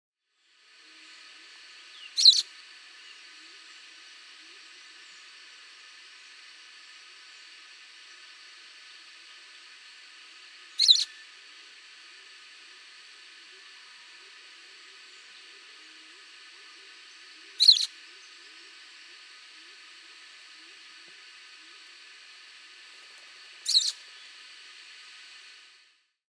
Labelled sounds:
White-bellied Cuckooshrike (Coracina papuensis)
- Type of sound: call
- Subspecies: artamoides
- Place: Julatten, Mareeba Shire, Queensland, Australia
- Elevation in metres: 460
- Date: 2020-01-15 07:00